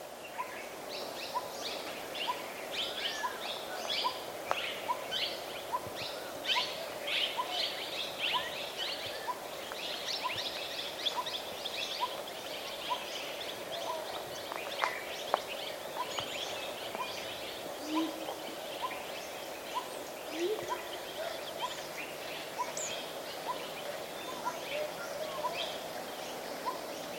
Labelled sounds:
Coppersmith Barbet (Psilopogon haemacephalus)
- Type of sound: call
- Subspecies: indicus
- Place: Sinhagad valley, Pune, Maharashtra, India
- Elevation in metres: 750
- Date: 2011-01-28 08:45